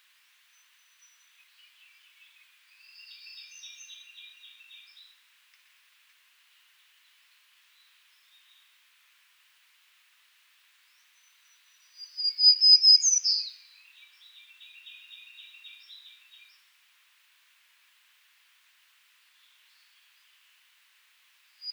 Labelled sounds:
Townsend's Warbler (Setophaga townsendi)
- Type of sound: song